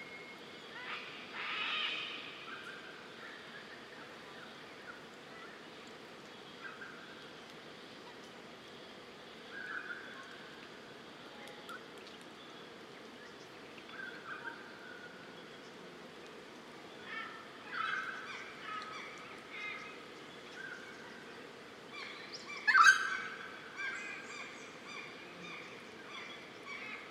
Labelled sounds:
Noisy Friarbird (Philemon corniculatus)